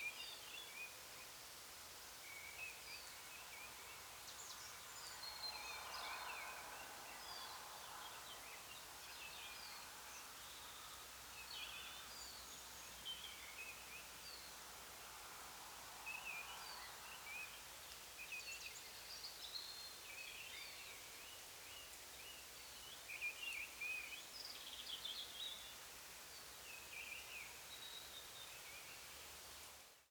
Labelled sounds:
Eurasian Siskin (Spinus spinus)
- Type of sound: flight call
- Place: Marnaves, Tarn, Occitanie, France
- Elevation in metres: 380
- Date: 2021-05-02 09:05
- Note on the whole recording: Late migration. I heard it much better with my own hears, a few hundred meters away from here. High-pass filtered (1000Hz, 6dB), strongly amplified. dc-r302 + clippy xlr em272 stereo